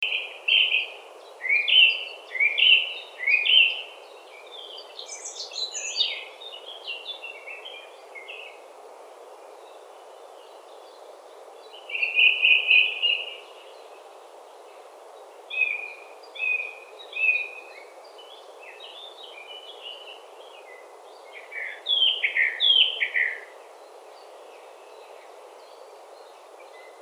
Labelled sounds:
Song Thrush (Turdus philomelos)
- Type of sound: song
- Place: Augsburg, Augsburger Stadtwald, Haunstetter Geräumt -dohei, Germany
- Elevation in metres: 500
- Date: 2016-06-26 20:30